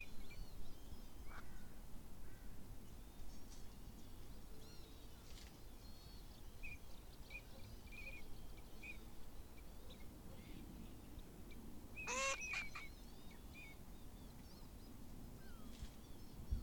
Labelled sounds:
Eurasian Teal (Anas crecca)
- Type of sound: call
- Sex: female, male
- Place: Borough of Swale, Kent, England, United Kingdom
- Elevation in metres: 0
- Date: 2022-01-01 15:30